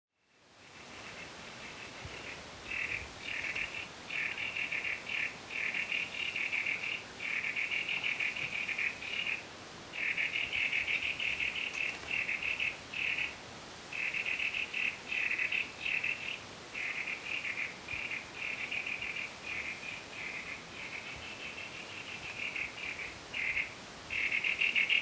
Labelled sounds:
Terrestrial Brownbul (Phyllastrephus terrestris)
- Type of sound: call
- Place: H40, Mbona Private Nature Reserve, Karkloof, uMgungundlovu District Municipality, KwaZulu-Natal, South Africa
- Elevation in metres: 1400
- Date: 1991-10-19 08:15